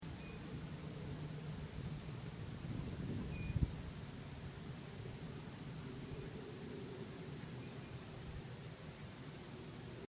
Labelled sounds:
Southern Emu-wren (Stipiturus malachurus)
- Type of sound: call
- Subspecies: malachurus
- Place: Budderoo National Park--Budderoo Fire Trail, Australia
- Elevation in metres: 650
- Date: 2012-01-02 19:20
- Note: Very soft, high-pitched, short calls